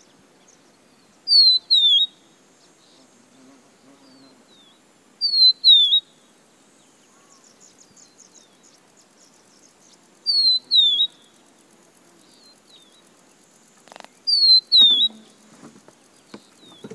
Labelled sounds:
Rufous-naped Lark (Mirafra africana)
- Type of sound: call